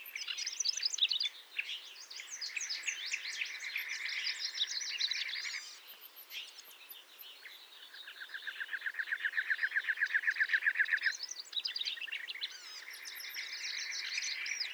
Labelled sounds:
House Wren (Troglodytes aedon)